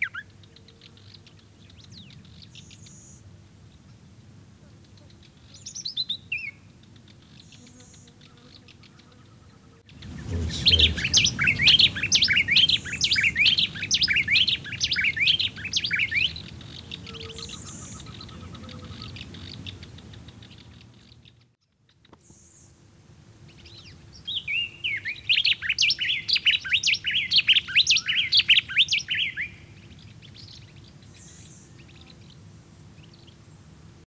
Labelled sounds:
Superciliated Wren (Cantorchilus superciliaris)
- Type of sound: song